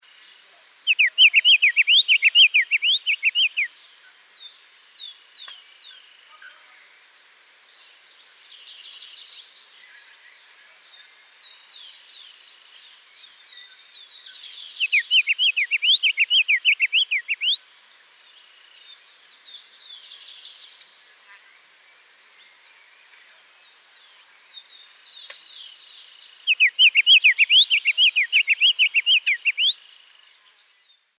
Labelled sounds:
Diademed Tanager (Stephanophorus diadematus)
- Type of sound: song
- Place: Sao Francisco de Paula National Forest, Brazil
- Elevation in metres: 900
- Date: 2002-11-27 14:06
- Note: Open area in disturbed forest with araucarias. Single bird on top of wireless aerial at forestry office